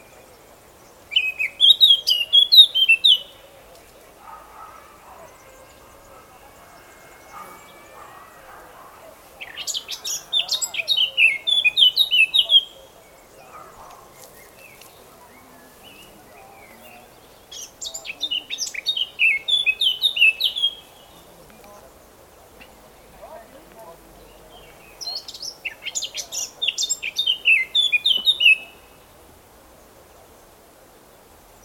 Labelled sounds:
Eurasian Blackcap (Sylvia atricapilla)
- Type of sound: song